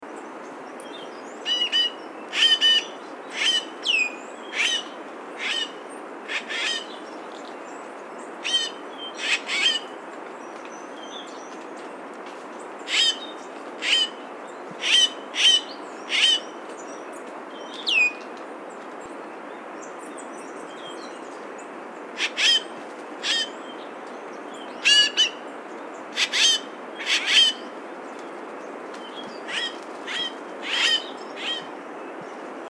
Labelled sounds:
Northern Mountain Cacique (Cacicus leucoramphus)
- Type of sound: call
- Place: Concepcion, Junín, Peru
- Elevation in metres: 2900
- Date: 2013-10-05 16:38
- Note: Love them. Highpass 250Hz, volume up